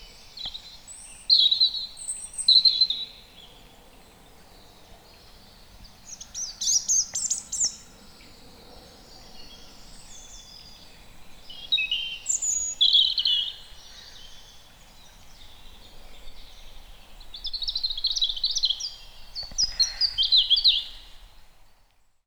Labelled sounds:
European Robin (Erithacus rubecula)
- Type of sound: song